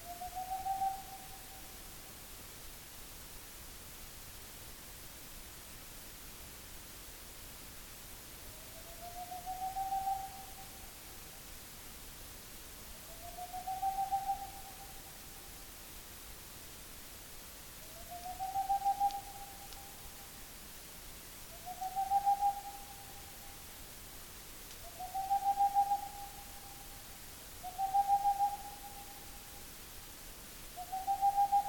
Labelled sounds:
Boreal Owl (Aegolius funereus)
- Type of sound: song